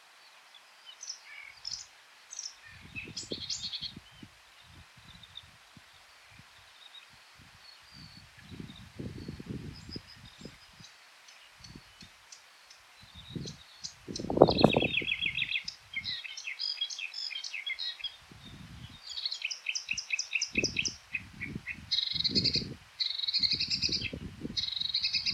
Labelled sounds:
Marsh Warbler (Acrocephalus palustris)
- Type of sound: song